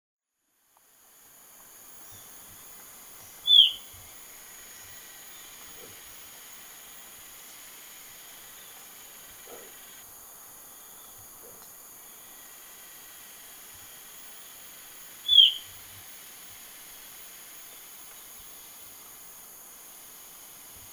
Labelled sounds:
Ochre-breasted Antpitta (Grallaricula flavirostris)
- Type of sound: Song
- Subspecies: flavirostris
- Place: Wildsumaco, 5km NW Guagua Sumaco, Napo, Ecuador
- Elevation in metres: 1450
- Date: 2011-02-28 14:32